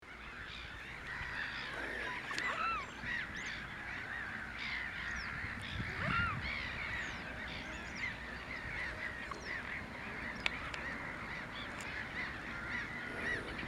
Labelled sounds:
Mute Swan (Cygnus olor)
- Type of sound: call
- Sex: female, male
- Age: adult
- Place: Medyn, Pidvolochys'kyi district, Ternopil's'ka oblast, Ukraine
- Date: 2021-04-18 18:07